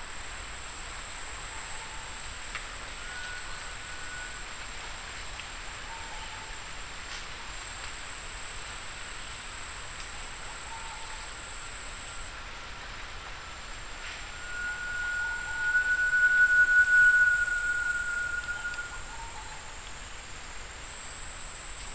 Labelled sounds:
Brazilian Tinamou (Crypturellus strigulosus)
- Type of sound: ID certainty 100%. (Archiv. tape 351 side A track 4 seq. A)